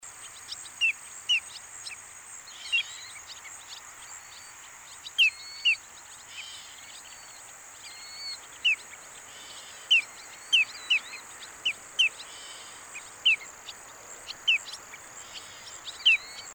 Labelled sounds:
Lesser Yellowlegs (Tringa flavipes)
- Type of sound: call
- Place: Marlborough (near Green Lane), Montgomery, Pennsylvania, United States
- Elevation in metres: 110
- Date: 2015-08-20 18:50